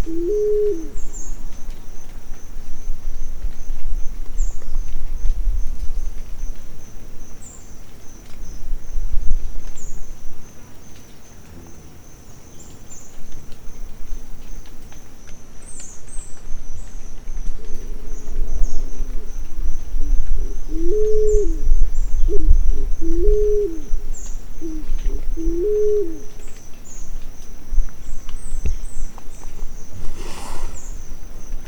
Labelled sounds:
Scaled Pigeon (Patagioenas speciosa)
- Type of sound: song